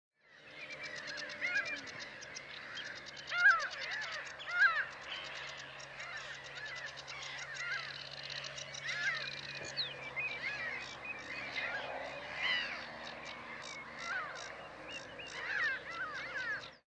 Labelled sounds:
Mediterranean Gull (Ichthyaetus melanocephalus)
- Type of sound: call
- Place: Tholen, Tholen, Zeeland, Netherlands
- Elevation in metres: 0
- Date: 2019-05-23 11:30
- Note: Calls of several birds from within a breeding colony of mainly Black-headed Gulls and a few Common Terns